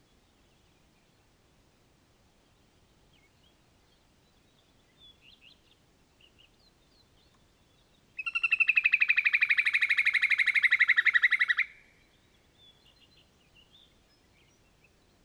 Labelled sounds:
Eurasian Whimbrel (Numenius phaeopus)
- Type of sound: call